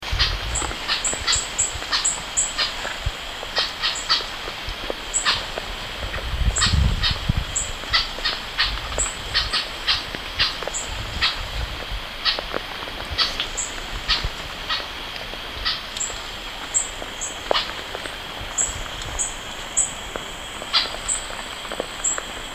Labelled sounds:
Planalto Foliage-gleaner (Syndactyla dimidiata)
- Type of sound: call
- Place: Emas National Park, Goias State, Brazil
- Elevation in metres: 250
- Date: 2006-10-05 10:35
- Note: em vereda, mata de galeria (gallery Forest)